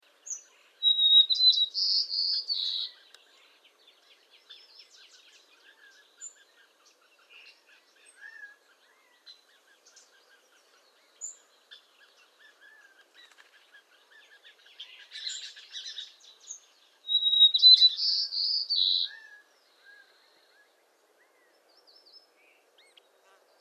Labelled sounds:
White-crowned Sparrow (Zonotrichia leucophrys)
- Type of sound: song
- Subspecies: gambelii
- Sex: male
- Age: adult
- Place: San Bernardino National Wildlife Refuge, Cochise County, Arizona, United States
- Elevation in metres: 1100
- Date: 2020-04-29 07:15
- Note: wintering or migrant bird singing; two songs